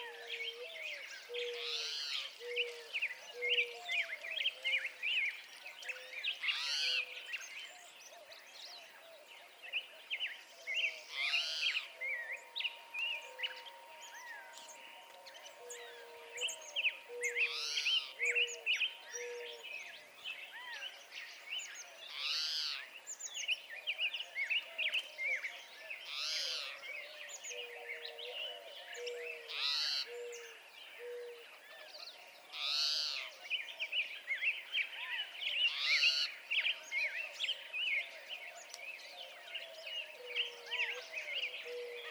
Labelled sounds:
Spotted Towhee (Pipilo maculatus)
- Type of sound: call